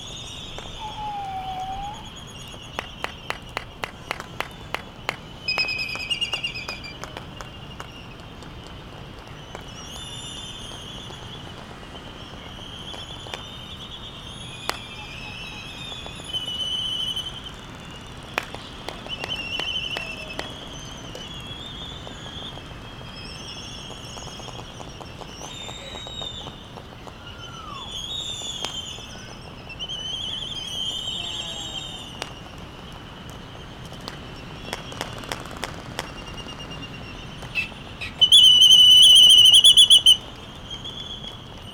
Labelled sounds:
Laysan Albatross (Phoebastria immutabilis)